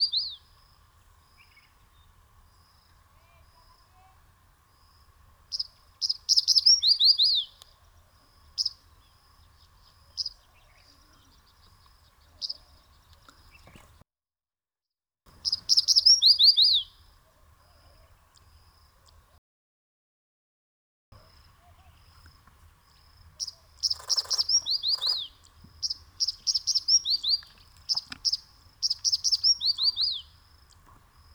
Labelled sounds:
Crested Bunting (Emberiza lathami)
- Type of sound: song
- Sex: male
- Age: adult
- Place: Bopgaon, Pune, Maharashtra, India
- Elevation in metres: 100
- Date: 2021-08-15 08:00